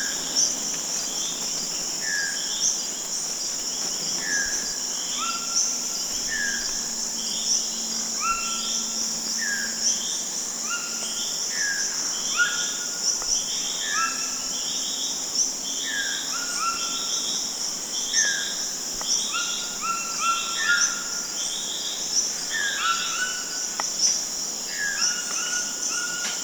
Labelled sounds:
White-throated Toucan (Ramphastos tucanus)
- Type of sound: song